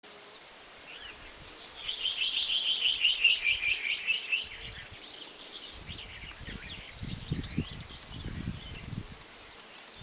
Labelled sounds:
Eastern Rock Nuthatch (Sitta tephronota)
- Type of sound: song
- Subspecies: tephronota
- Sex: male
- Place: Zhanakorgan District, Kyzylorda Province, Kazakhstan
- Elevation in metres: 360
- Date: 2014-05-03 07:00